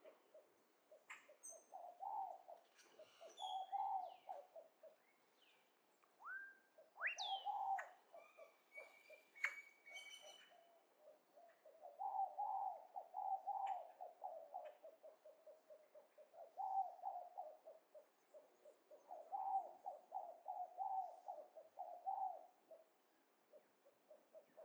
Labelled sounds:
Inca Dove (Columbina inca)
- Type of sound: call